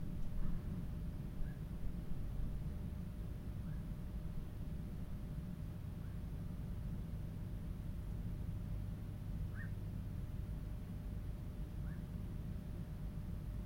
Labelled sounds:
Black-crowned Night Heron (Nycticorax nycticorax)
- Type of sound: nocturnal flight call
- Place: Kleve (near Weeze), Düsseldorf, Nordrhein-Westfalen, Germany
- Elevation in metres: 30
- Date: 2022-05-19 03:27